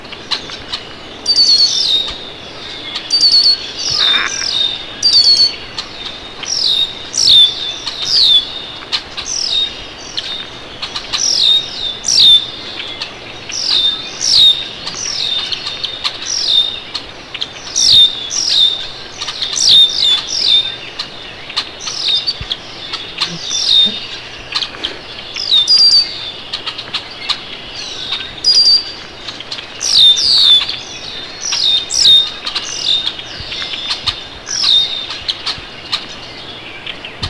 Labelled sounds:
Red-winged Blackbird (Agelaius phoeniceus)
- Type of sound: call
- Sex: male
- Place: Michigan, Pte. Mouillee SGA, United States
- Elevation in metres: 175
- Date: 2007-05-29